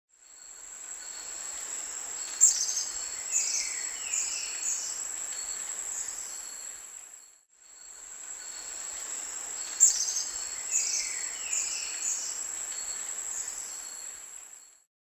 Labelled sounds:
Green Manakin (Cryptopipo holochlora)
- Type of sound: call
- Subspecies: litae
- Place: Esmeraldas: Playa de Oro, village and vicinity, Río Santiago, Ecuador
- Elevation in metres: 150
- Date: 1997-09-13
- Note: Moore et al. 2013: Bird Sounds of Ecuador DVD Partly in flight. Looped once